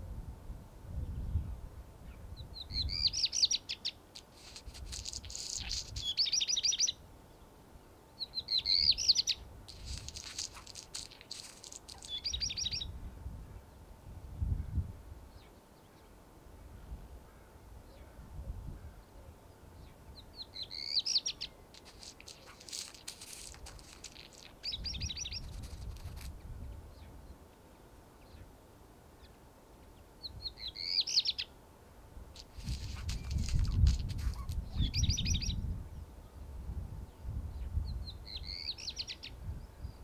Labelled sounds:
Black Redstart (Phoenicurus ochruros)